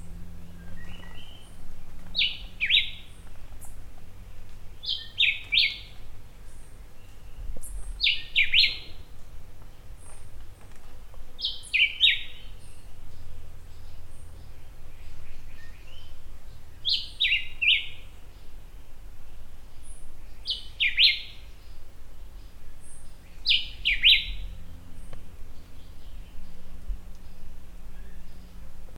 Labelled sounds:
Black-whiskered Vireo (Vireo altiloquus)
- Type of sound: song